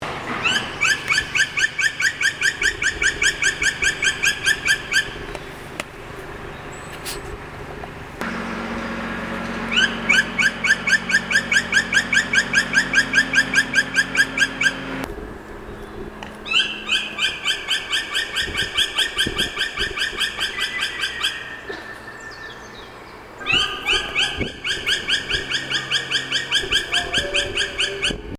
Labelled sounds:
Black Woodpecker (Dryocopus martius)
- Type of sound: song
- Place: Saint-Forget, Yvelines, Île-de-France, France
- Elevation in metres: 110
- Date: 2014-03-14 14:30
- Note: Several intervals shortened (original recording is about 2 minutes long)